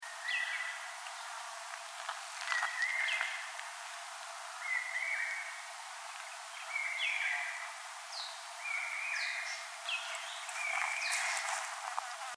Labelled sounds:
Large Hawk-Cuckoo (Hierococcyx sparverioides)
- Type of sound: song
- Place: near Dongzhai Nature Reserve, Henan Province, China
- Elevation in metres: 120
- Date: 2012-06-01 13:30